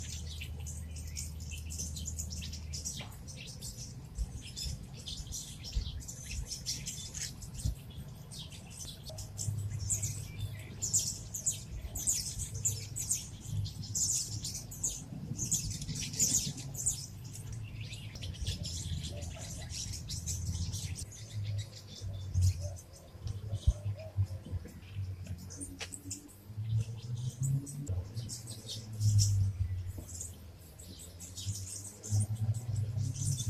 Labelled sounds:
Rosy Starling (Pastor roseus)
- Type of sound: call
- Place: Vallecrosia, Provincia di Imperia, Liguria, Italy
- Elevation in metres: 10
- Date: 2021-05-31 18:20